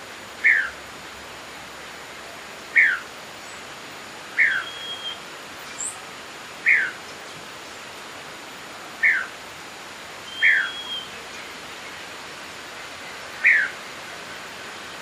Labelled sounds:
Olivaceous Elaenia (Elaenia mesoleuca)
- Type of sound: song